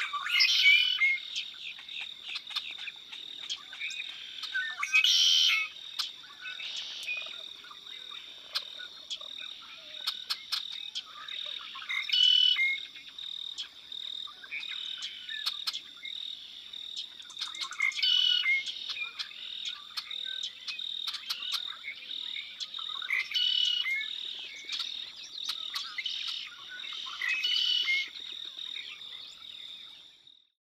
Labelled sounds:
Red-winged Blackbird (Agelaius phoeniceus)